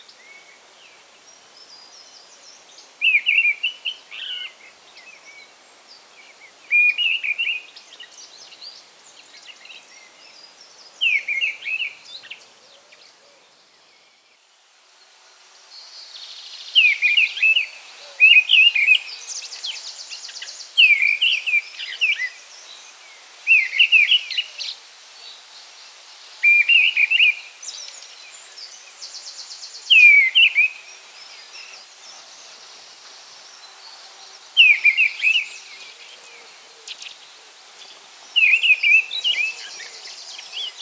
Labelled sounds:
Mistle Thrush (Turdus viscivorus)
- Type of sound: song